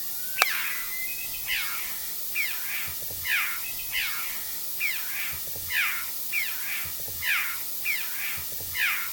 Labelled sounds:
Red-billed Chough (Pyrrhocorax pyrrhocorax)
- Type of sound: alarm call
- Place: Yahyalı, Kayseri, Turkey
- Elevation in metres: 1700
- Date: 2019-06-05 11:00